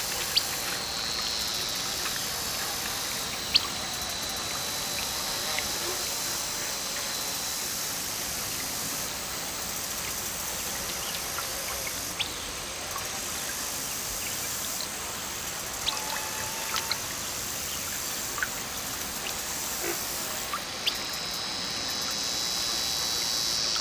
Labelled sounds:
Willow Flycatcher (Empidonax traillii)